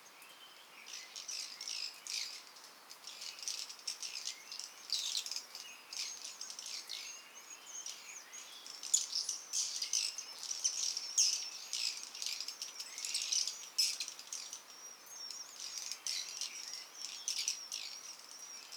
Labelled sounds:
Mascarene Swiftlet (Aerodramus francicus)